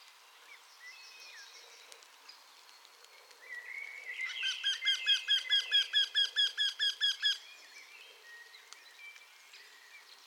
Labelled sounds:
Eurasian Wryneck (Jynx torquilla)
- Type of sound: song